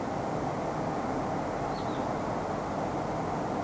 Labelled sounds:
Wood Sandpiper (Tringa glareola)
- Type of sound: flight call, nocturnal flight call
- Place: Villeneuve-d'Ascq, Nord, Hauts-de-France, France
- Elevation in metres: 40
- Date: 2018-10-08 00:32